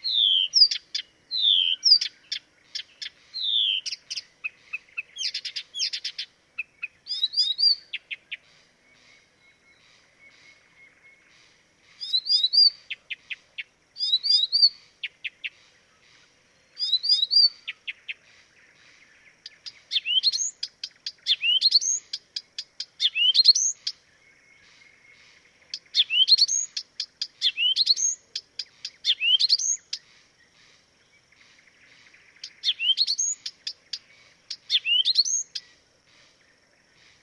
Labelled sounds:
Blyth's Reed Warbler (Acrocephalus dumetorum)
- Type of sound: song